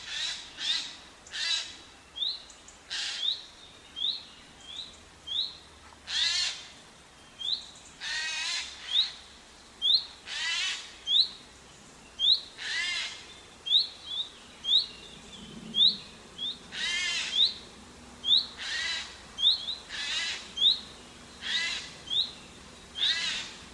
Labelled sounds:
Eurasian Jay (Garrulus glandarius)
- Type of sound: call